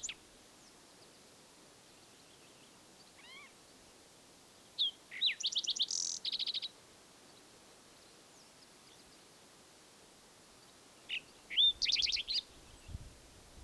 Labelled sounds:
Green-tailed Towhee (Pipilo chlorurus)
- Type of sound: song